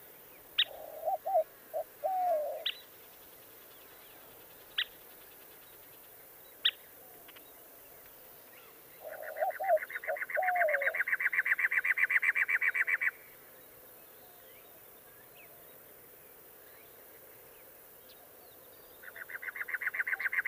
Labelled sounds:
Cactus Wren (Campylorhynchus brunneicapillus)
- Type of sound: song